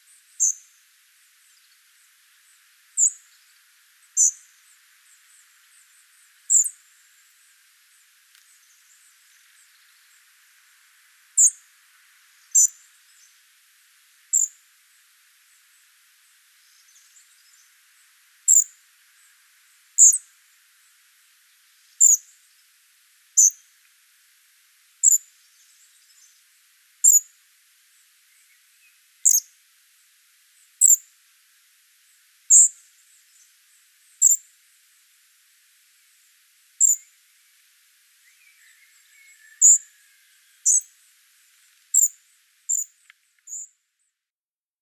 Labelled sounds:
Mediterranean Flycatcher (Muscicapa tyrrhenica)